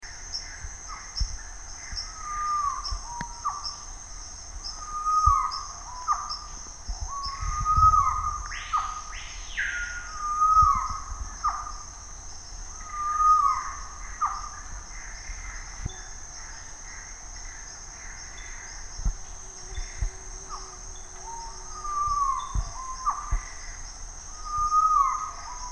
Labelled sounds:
Pavonine Quetzal (Pharomachrus pavoninus)
- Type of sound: song
- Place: Centro de Investigación y Conservación de Río Los Amigos (CICRA), Peru
- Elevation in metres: 260
- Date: 2014-11-07 16:30
- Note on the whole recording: Intervals shortened. Habitat: Terraced/non flooded forest. No rain